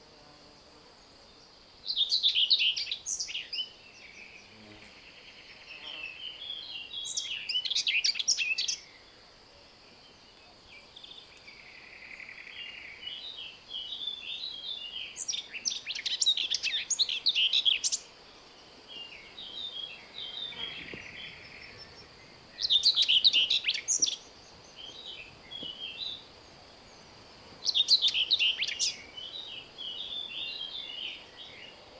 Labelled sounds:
Common Whitethroat (Curruca communis)